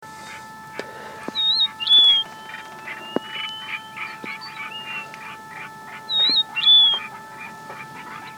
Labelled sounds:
Rufous-naped Lark (Mirafra africana)
- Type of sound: song
- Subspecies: transvaalensis
- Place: Benfontijn Gamereserve, Lejweleputswa, Free State, South Africa
- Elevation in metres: 1200
- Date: 2013-01-10